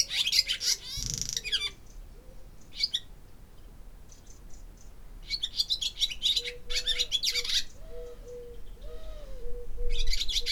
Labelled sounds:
Barn Swallow (Hirundo rustica)
- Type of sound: call